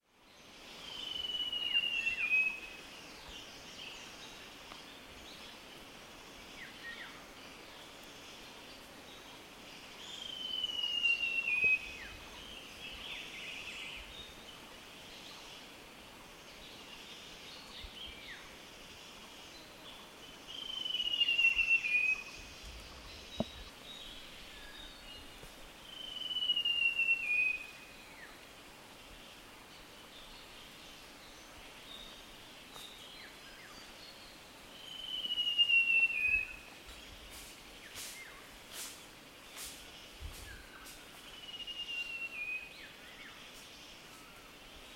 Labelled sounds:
Dark-backed Sibia (Heterophasia melanoleuca)
- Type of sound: song
- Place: track to Yay Ayekan reservoir, near Kalaw, Myanmar
- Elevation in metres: 1400
- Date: 2016-04-04 15:30